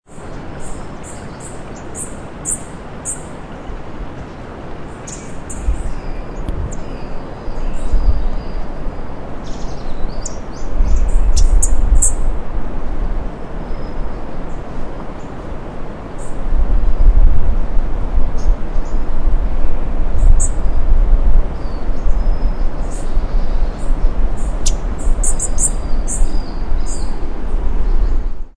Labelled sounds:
Yellow-throated Bush Tanager (Chlorospingus flavigularis)
- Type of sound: call
- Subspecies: flavigularis
- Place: San Pedro, Manu Road, Cusco, Peru
- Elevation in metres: 1400
- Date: 2010-07-02 07:40
- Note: Flying in, perched, then flying off